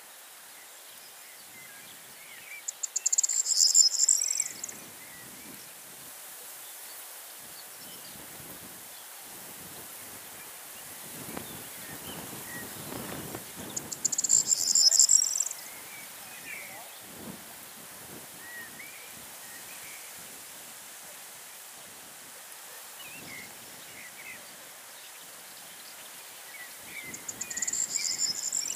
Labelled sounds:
Corn Bunting (Emberiza calandra)
- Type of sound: song
- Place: Tierra de Barros (near Hornachos), Badajoz, Extremadura, Spain
- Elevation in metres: 700
- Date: 2020-05-14 19:00